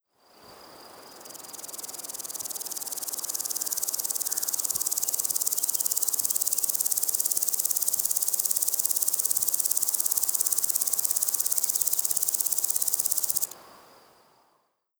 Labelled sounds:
Common Green Grasshopper (Omocestus viridulus)
- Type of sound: calling song
- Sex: male
- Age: adult
- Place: Albaret-le-Comtal, Lozère, Occitanie, France
- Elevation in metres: 950
- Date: 2016-06-26 15:40
- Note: Temperature unknown. High-pass filtered. me66